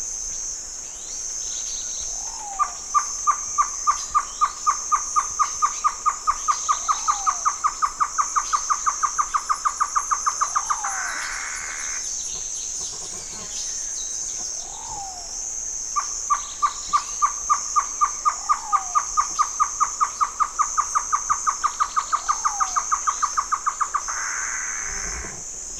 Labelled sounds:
Great Antshrike (Taraba major)
- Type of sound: song